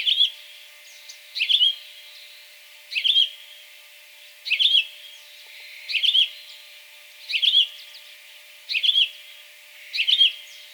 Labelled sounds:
Cassin's Finch (Haemorhous cassinii)
- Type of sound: call